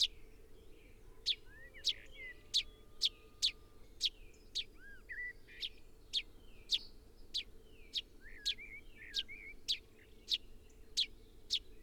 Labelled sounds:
Eurasian Tree Sparrow (Passer montanus)
- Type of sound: call
- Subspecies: montanus
- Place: Ryedale District, (near West Lutton), North Yorkshire, England, United Kingdom
- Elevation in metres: 100
- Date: 2019-04-13 07:00